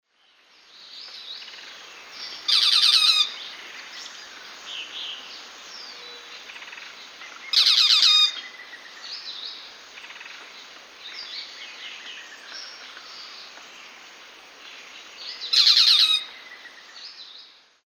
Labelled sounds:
Boat-billed Flycatcher (Megarynchus pitangua)
- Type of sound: song
- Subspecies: chrysogaster
- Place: Los Ríos: 'Río Palenque Science Center', Ecuador
- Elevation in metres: 200